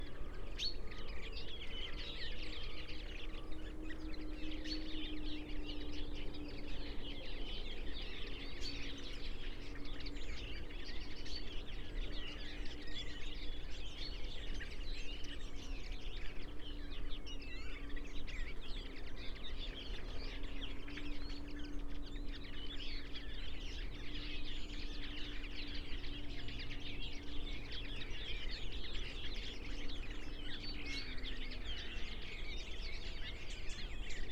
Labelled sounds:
Common Linnet (Linaria cannabina)
- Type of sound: call, flight call
- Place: Ryedale District (near West Lutton), North Yorkshire, England, United Kingdom
- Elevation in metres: 100
- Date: 2016-12-17 08:45
- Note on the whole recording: Linnet flock calls ... not filtered ... parabolic ... background noise